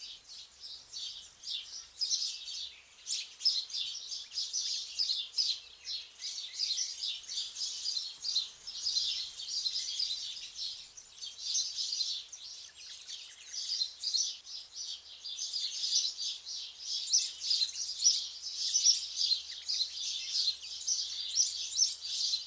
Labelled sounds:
House Sparrow (Passer domesticus)